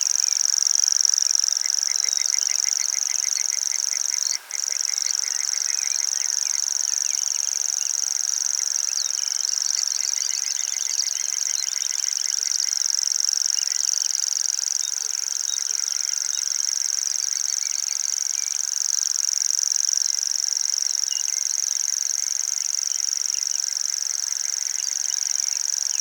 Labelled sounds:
Common Grasshopper Warbler (Locustella naevia)
- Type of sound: song